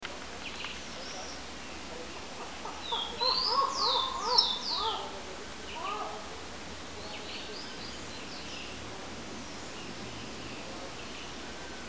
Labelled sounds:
Collared Forest Falcon (Micrastur semitorquatus)
- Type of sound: song
- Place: Morro da Cruz - Nova Trento - SC - Brazil, Brazil
- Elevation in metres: 525
- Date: 2011-12-15 8:29